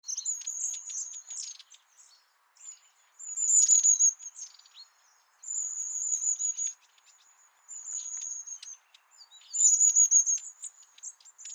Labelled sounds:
Long-tailed Tit (Aegithalos caudatus)
- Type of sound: call
- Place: Kiesgrube Memming/Egelsee, Hofstetten near Landsberg/Lech, Oberbayern, Bayern, Germany
- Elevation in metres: 700
- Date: 2018-09-25 09:01
- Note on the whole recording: a group of ten L.-t. Tits , moving throug little trees. Same scene as in XC436006